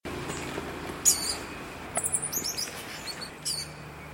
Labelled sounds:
Collared Inca (Coeligena torquata)
- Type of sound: call
- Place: La Mucuy, Merida, Venezuela
- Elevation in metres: 2000
- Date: 2010-12-12 00:00